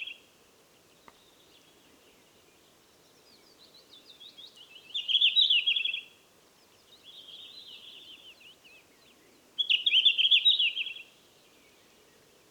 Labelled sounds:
Red-flanked Bluetail (Tarsiger cyanurus)
- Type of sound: song